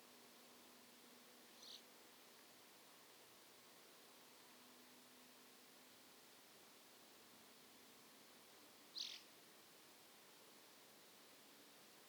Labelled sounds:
Ring Ouzel (Turdus torquatus)
- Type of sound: flight call, nocturnal flight call
- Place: Arrondissement de Château-Gontier (near Renazé), Mayenne, Pays de la Loire, France
- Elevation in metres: 90
- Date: 2022-10-05 03:00